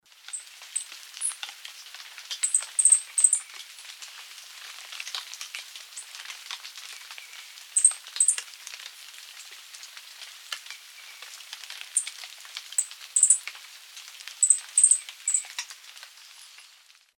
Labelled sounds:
Pearled Treerunner (Margarornis squamiger)
- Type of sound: call
- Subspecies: perlatus
- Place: Napo: 'Cabañas San Isidro', 1-2 km SW Cosanga, Ecuador
- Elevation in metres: 2000